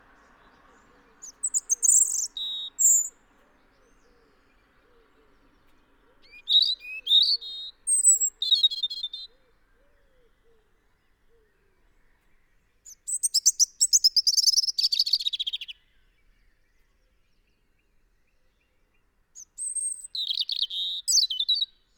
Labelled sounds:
European Robin (Erithacus rubecula)
- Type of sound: song
- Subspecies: melophilus
- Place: Ryedale District (near Helperthorpe), North Yorkshire, England, United Kingdom
- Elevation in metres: 80
- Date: 2019-03-01 06:17